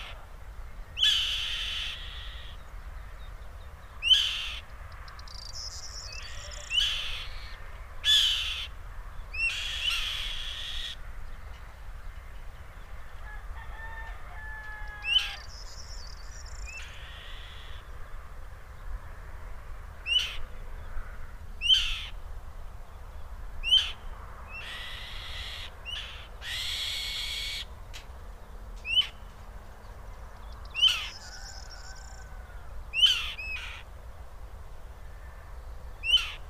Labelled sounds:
Black-winged Kite (Elanus caeruleus)
- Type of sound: alarm call